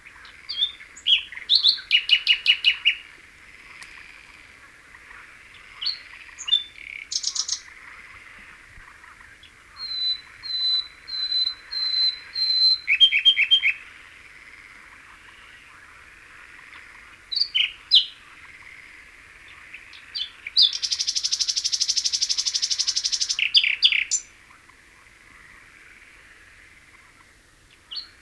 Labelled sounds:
Common Nightingale (Luscinia megarhynchos)
- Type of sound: song